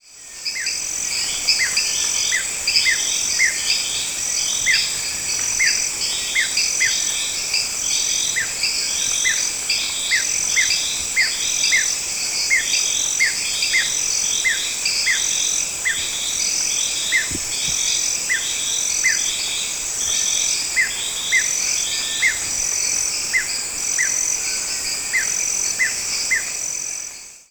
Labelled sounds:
White-fronted Manakin (Lepidothrix serena)
- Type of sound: song
- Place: Kourou, piste de la Montagne Plomb, French Guiana
- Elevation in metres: 10
- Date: 2020-01-13 16:30